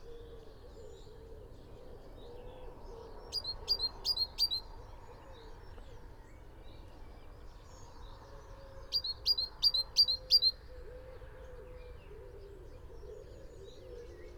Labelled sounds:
Great Tit (Parus major)